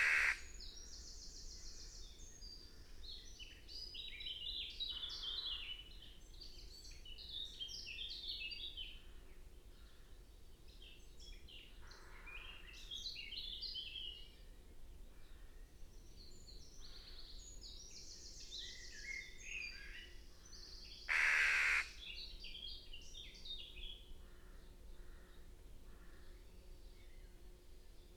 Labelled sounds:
Western Jackdaw (Coloeus monedula)
- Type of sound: call